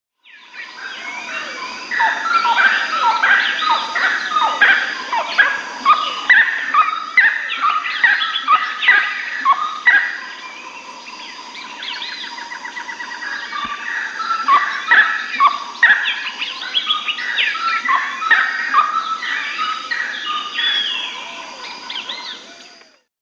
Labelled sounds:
Grey-cowled Wood Rail (Aramides cajaneus)
- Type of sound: song
- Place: Guataparo area, Carabobo 500 -, Venezuela
- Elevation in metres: 800
- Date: 1995-05-27 07:00